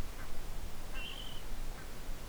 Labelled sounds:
Dunlin (Calidris alpina)
- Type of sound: nocturnal flight call
- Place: Drachten, Smallingerland, Friesland, Netherlands
- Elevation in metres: 0
- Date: 2024-03-19 00:30